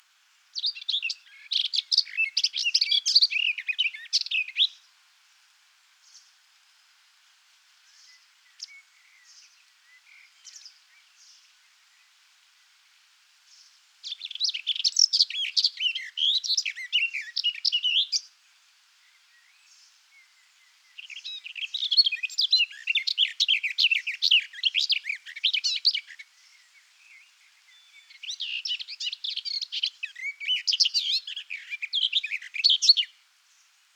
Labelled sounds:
Garden Warbler (Sylvia borin)
- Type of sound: song
- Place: Hersfeld-Rotenburg (near Wildeck), Kassel, Hessen, Germany
- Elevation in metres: 220
- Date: 2022-05-31 15:00
- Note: maybe Whitethroat S. communis?